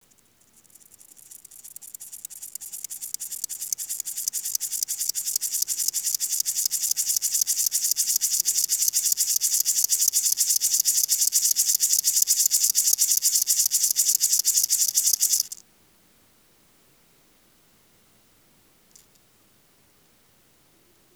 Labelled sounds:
Chorthippus apricarius
- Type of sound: calling song
- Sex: male
- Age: adult
- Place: Wijlre, Wrakelberg, Netherlands
- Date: 1992-08-22
- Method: studio recording
- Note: op 0.08